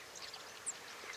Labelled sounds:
Rock Bunting (Emberiza cia)
- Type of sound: call
- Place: Arrondissement d'Arles (near Saint-Martin-de-Crau), Bouches-du-Rhone, Provence-Alpes-Côte d'Azur, France
- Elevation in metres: 30
- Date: 2022-11-11 09:00